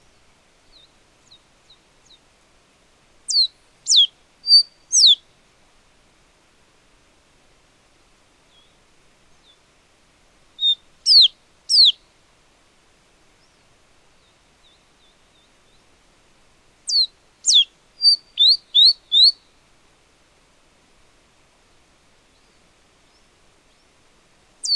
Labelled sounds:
White-rimmed Brushfinch (Atlapetes leucopis)
- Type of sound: song